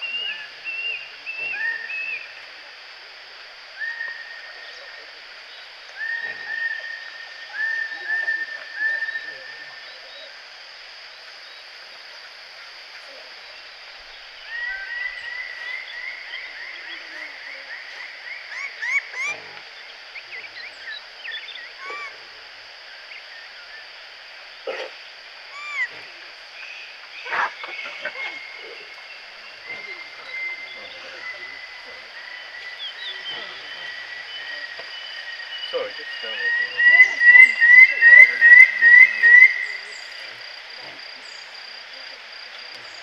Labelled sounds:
Lesser Bird-of-paradise (Paradisaea minor)
- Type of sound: call